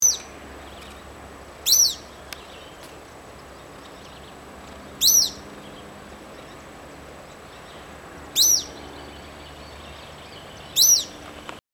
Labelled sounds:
Social Flycatcher (Myiozetetes similis)
- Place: Serra Caçador - Laurentino - Santa Catarina, Brazil
- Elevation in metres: 450
- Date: 2008-11-01 15:00